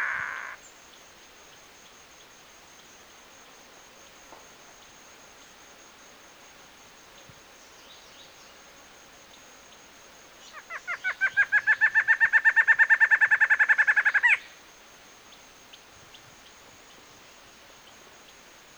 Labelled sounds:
Barred Antshrike (Thamnophilus doliatus)